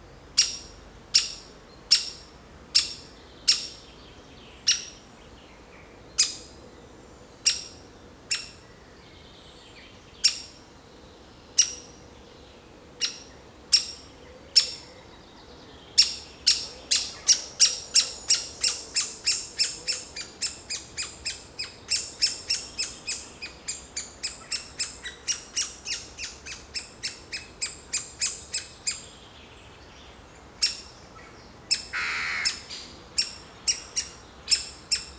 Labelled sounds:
Great Spotted Woodpecker (Dendrocopos major)